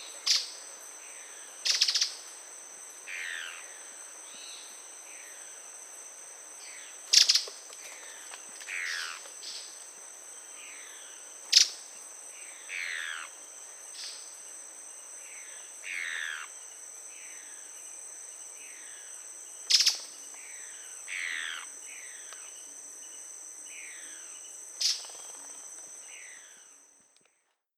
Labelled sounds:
Bicolored Antbird (Gymnopithys bicolor)
- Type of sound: call